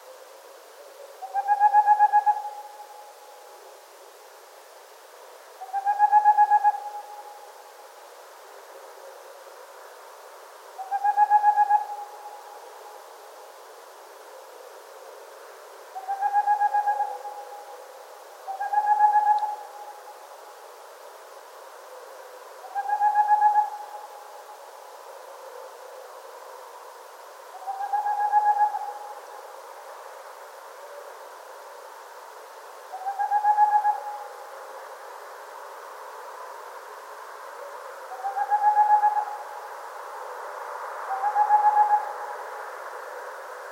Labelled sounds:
Boreal Owl (Aegolius funereus)
- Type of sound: song
- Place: Målselv, Troms, Norway
- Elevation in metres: 90
- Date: 2006-03-22 03:00